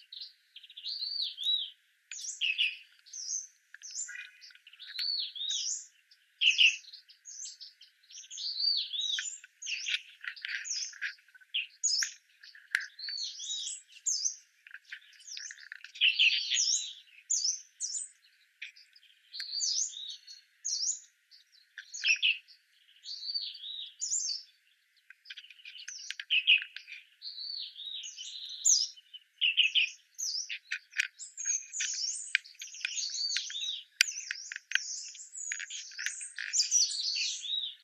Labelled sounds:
Yellow-browed Warbler (Phylloscopus inornatus)
- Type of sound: song